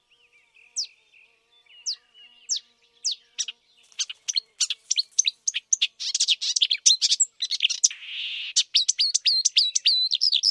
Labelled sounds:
Marsh Warbler (Acrocephalus palustris)
- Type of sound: song
- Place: Ekholmen, Trögden, Uppland, Sweden
- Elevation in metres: 0
- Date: 2017-05-30 03:30